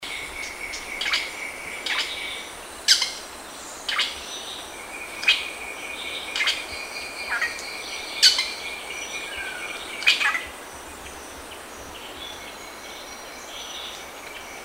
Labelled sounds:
Crested Drongo (Dicrurus forficatus)
- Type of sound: call
- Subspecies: forficatus
- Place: Chez Arol, Masoala NP, Madagascar
- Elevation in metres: 200
- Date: 2013-12-07 10:30